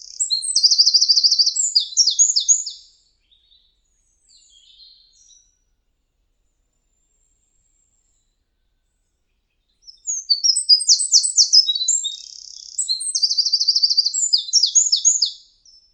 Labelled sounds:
Eurasian Wren (Troglodytes troglodytes)
- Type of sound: song